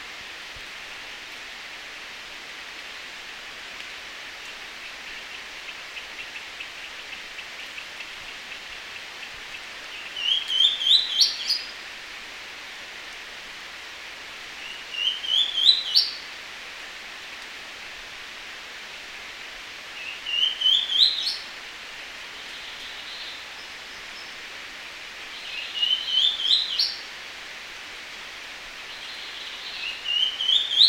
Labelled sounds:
Grey-throated Leaftosser (Sclerurus albigularis)
- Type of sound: song